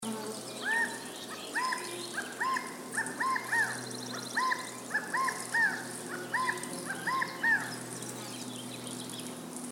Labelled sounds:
California Quail (Callipepla californica)
- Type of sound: call
- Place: Pinnacles National Park, San Benito County, California, United States
- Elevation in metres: 480
- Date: 2019-05-20 15:00
- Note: A bird was up in the grey pine and calling and distantly there was another occasionally answering